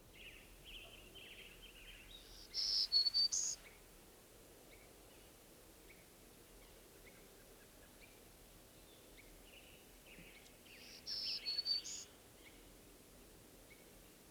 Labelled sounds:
Black-throated Green Warbler (Setophaga virens)
- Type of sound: song
- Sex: male
- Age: adult
- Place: Peace River E (near Moberly Lake), Peace River, British Columbia, Canada
- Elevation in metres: 700
- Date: 1986-07-06 08:00